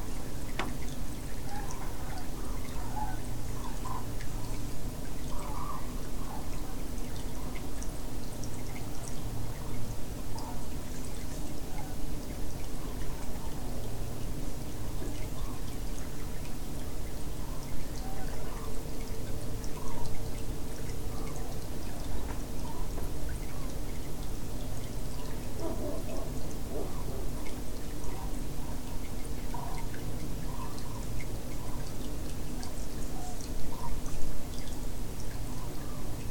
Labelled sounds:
Common Crane (Grus grus)